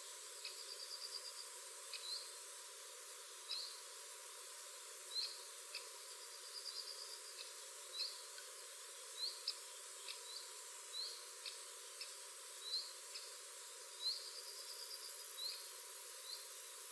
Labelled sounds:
Common Chiffchaff (Phylloscopus collybita)
- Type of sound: call